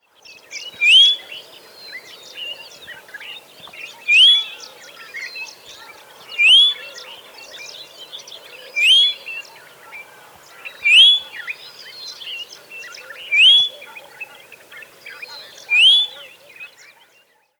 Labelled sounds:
Ant-eating Chat (Myrmecocichla formicivora)
- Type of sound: call
- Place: Kroonstad, Northern Free State, Free State, South Africa
- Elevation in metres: 1300
- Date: 2019-03-16 06:00